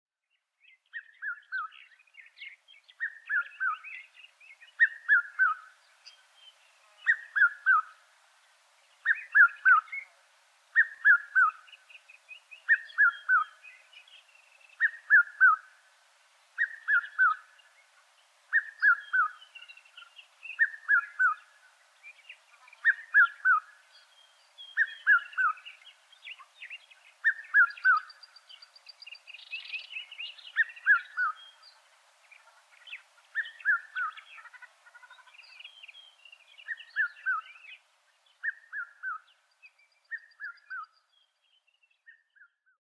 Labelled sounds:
Red-chested Cuckoo (Cuculus solitarius)
- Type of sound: call
- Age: adult
- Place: City of Matlosana (near Dupperspos), Southern DC, North West, South Africa
- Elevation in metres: 1500
- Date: 2021-10-23 09:30
- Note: Calling from area of scattered trees